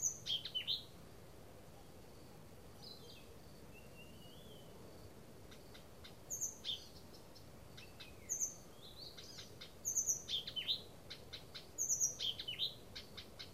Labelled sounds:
Blyth's Reed Warbler (Acrocephalus dumetorum)
- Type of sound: song